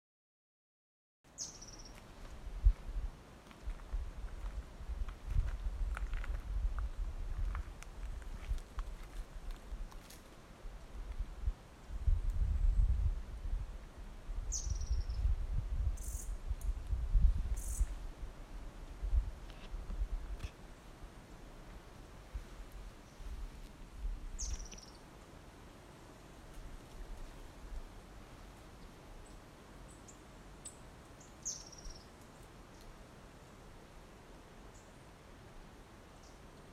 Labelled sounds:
Cinnamon Flycatcher (Pyrrhomyias cinnamomeus)
- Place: Manizales, Manizales, Caldas, Colombia
- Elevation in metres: 2200
- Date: 2023-11-26 11:30